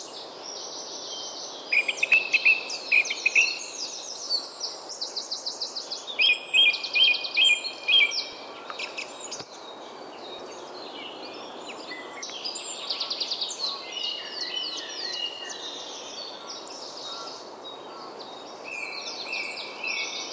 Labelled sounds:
Song Thrush (Turdus philomelos)
- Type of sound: song